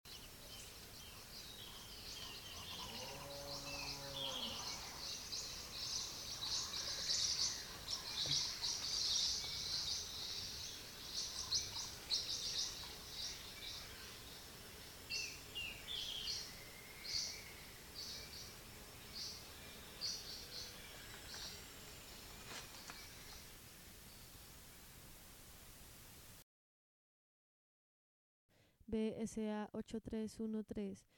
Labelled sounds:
Spectacled Parrotlet (Forpus conspicillatus)
- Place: Vereda Los Bohíos, Hacienda Tintiná, Cuenca río Tapias, Guadual y borde de cañada, Colombia
- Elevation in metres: 830
- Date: 2002-03-02